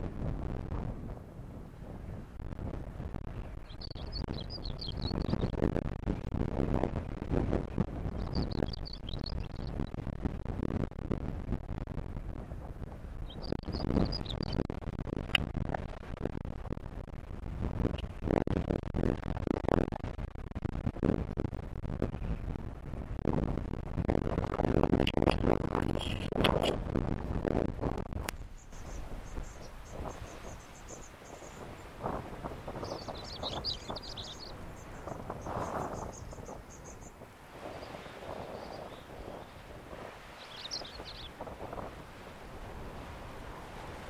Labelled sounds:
Przevalski's Finch (Urocynchramus pylzowi)
- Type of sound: song